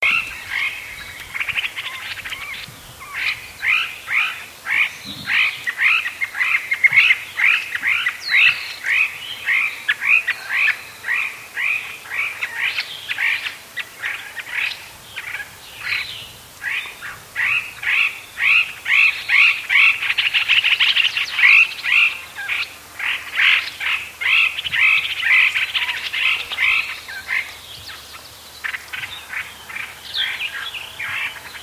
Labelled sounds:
Eastern Rock Nuthatch (Sitta tephronota)
- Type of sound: call
- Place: Geno protected area, Iran
- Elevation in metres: 950
- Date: 2019-04-29 10:30